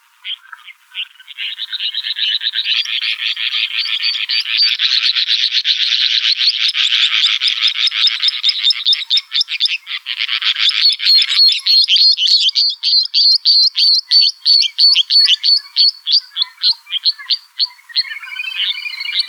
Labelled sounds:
Three-banded Plover (Charadrius tricollaris)
- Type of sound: call
- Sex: female, male
- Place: Klerksdorp, Southern DC, North West, South Africa
- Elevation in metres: 1400
- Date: 2018-12-23 15:00
- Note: At farm dam. Interaction between four birds